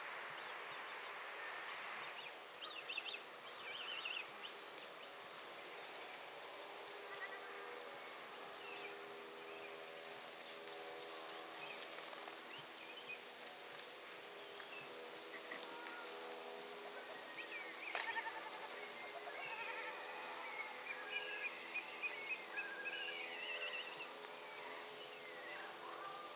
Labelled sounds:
Black Kite (Milvus migrans)
- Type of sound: alarm call
- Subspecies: lineatus
- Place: Tsagaan Burgaasanii Hüryee, Zereg, Khovd, Mongolia
- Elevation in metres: 1100
- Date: 2022-09-02 17:30